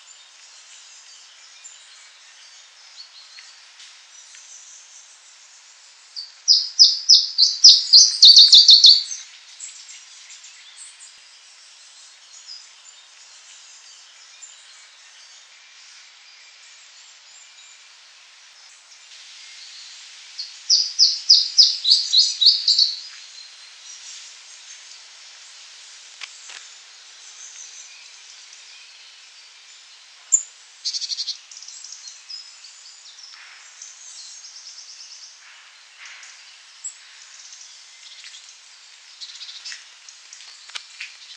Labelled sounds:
Iberian Chiffchaff (Phylloscopus ibericus)
- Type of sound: song